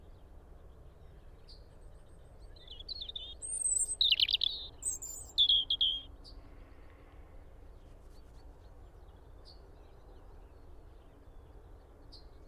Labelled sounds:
European Robin (Erithacus rubecula)
- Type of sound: song
- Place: Ryedale District (near Helperthorpe), North Yorkshire, England, United Kingdom
- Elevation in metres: 80
- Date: 2017-03-03 08:43